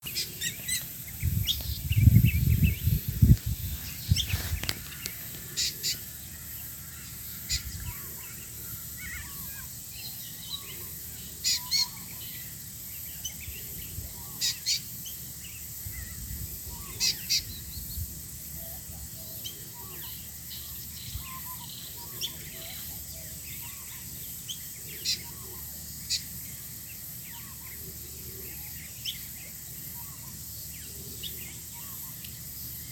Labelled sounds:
Brown Honeyeater (Lichmera indistincta)
- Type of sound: call
- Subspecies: indistincta
- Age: adult
- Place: Muirhead, City of Darwin, Northern Territory, Australia
- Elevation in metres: 20
- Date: 2023-01-27 08:53